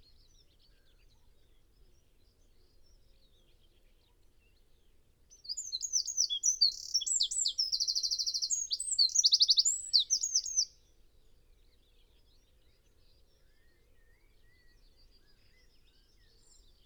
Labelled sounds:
Eurasian Wren (Troglodytes troglodytes)
- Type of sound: song